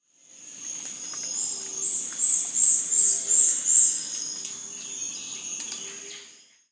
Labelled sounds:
Brown Barbet (Caloramphus fuliginosus)
- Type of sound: call
- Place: Kinabatangan, Bahagian Sandakan, Sabah, Malaysia
- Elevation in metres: 20
- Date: 2015-07-09 09:00